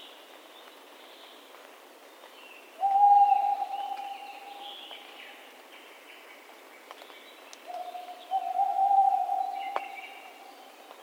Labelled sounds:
Tawny Owl (Strix aluco)
- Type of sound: song